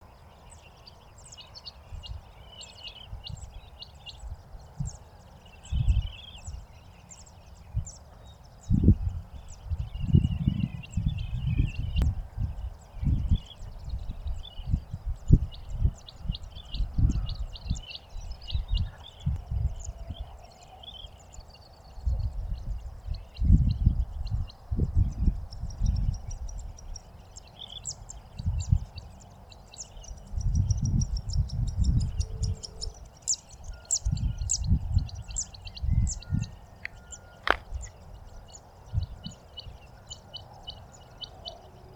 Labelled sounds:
Harlequin Quail (Coturnix delegorguei)
- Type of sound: call
- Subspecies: arabica
- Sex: male
- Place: Al Husayni, Sabyaa, Jazan, Saudi Arabia
- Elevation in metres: 60
- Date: 2020-07-24 06:30